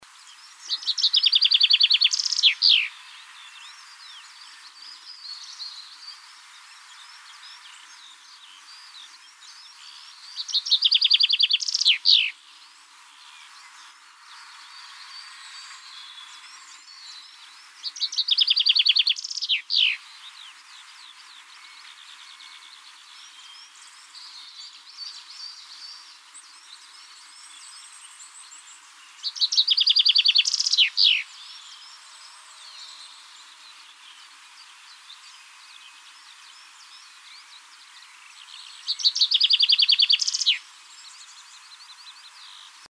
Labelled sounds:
Common Chaffinch (Fringilla coelebs)
- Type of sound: song
- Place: Meadow Nannhofen, Oberbayern, Bayern, Germany
- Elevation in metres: 550
- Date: 2018-04-11 09:30